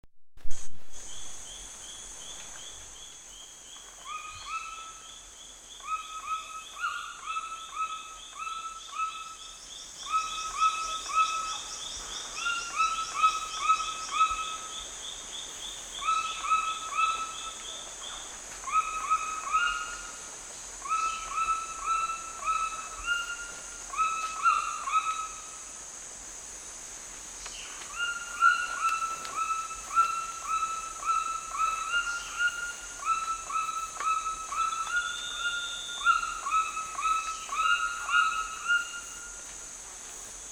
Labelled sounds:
White-throated Toucan (Ramphastos tucanus)
- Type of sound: duet, song
- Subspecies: cuvieri
- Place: Yarina Lodge, Rio Napo, Orellana, Ecuador
- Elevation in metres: 320
- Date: 2017-01-16 16:30
- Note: Unseen birds in duet. Recording unmodified